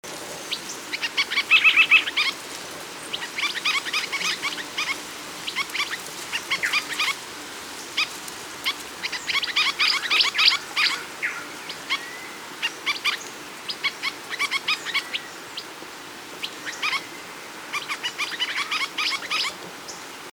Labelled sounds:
Blue-naped Chlorophonia (Chlorophonia cyanea)
- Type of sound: call
- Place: Road to Pedra do Baú, Campos do Jordão, SP, Brazil
- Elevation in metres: 1400
- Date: 2002-04-04 08:22
- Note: montane forest - in tree, 5-10m above road